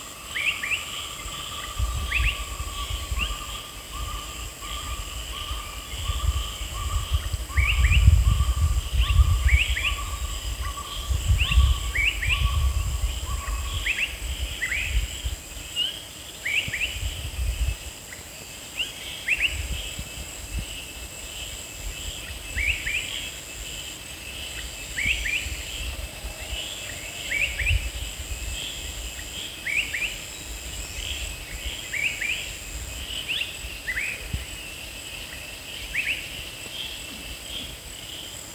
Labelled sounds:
Yellow-browed Bulbul (Acritillas indica)
- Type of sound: call